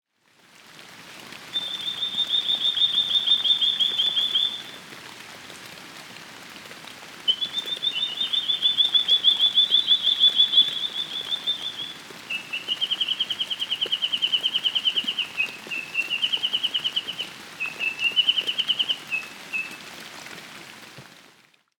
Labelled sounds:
Yellow-tufted Honeyeater (Lichenostomus melanops)
- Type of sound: call
- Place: Yengo National Park, New South Wales, Australia
- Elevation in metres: 340
- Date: 2020-07-28 13:30